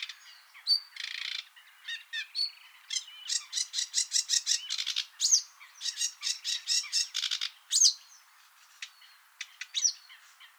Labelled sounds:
Sedge Warbler (Acrocephalus schoenobaenus)
- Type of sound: song